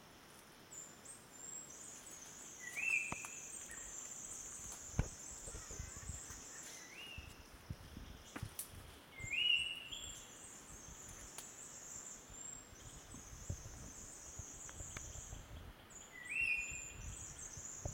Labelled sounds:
Waller's Starling (Onychognathus walleri)
- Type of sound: call
- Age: adult
- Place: Uluguru Mts. Above Tegetero Mission, Tanzania
- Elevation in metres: 1400
- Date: 2015-09-12 08:30